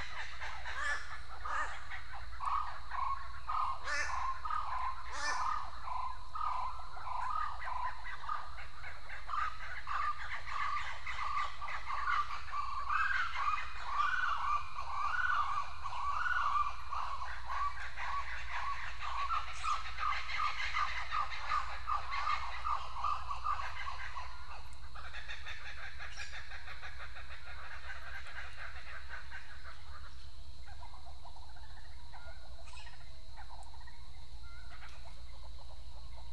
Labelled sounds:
Blue-winged Kookaburra (Dacelo leachii)